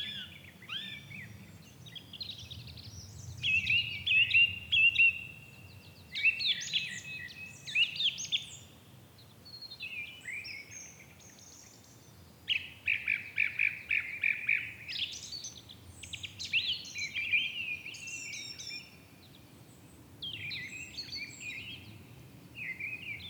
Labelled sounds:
Song Thrush (Turdus philomelos)
- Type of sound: song